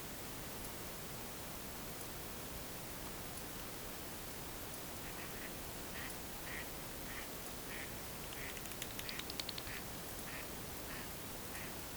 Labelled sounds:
Long-eared Owl (Asio otus)
- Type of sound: song